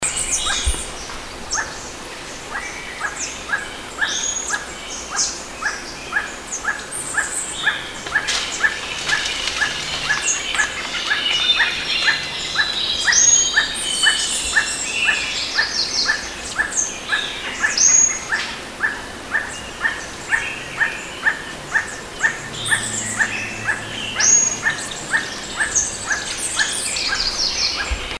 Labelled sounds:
Emerald Toucanet (Aulacorhynchus prasinus)
- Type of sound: call
- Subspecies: virescens
- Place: Los Tarrales, Guatemala
- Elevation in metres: 1200
- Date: 2013-03-07 19:00
- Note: In primary forest along the trail